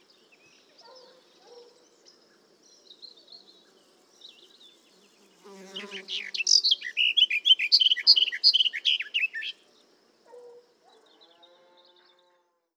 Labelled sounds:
Garden Warbler (Sylvia borin)
- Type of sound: song